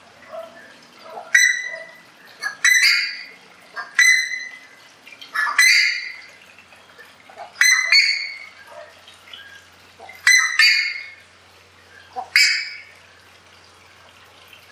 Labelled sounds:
Buff-necked Ibis (Theristicus caudatus)
- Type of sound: call
- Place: Reserva do Setor Sítio de Recreio Caraíbas-Goiânia, Goiás, Brazil
- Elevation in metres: 750
- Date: 2021-06-29 8:22